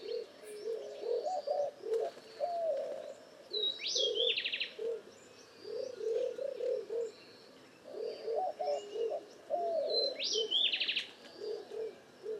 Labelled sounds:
Russet-crowned Motmot (Momotus mexicanus)